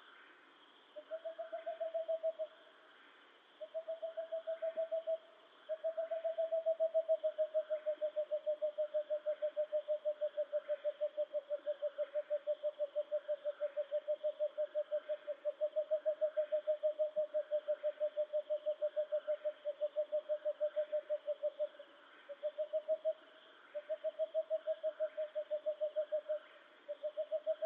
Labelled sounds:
Whiskered Screech Owl (Megascops trichopsis)
- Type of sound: song